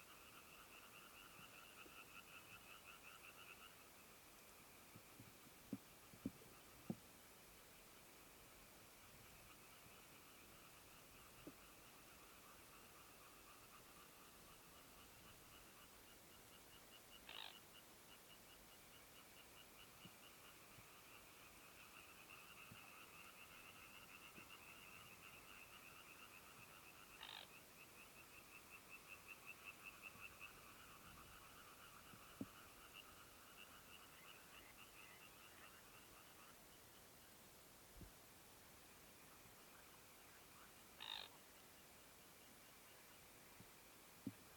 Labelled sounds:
Baillon's Crake (Zapornia pusilla)
- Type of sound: call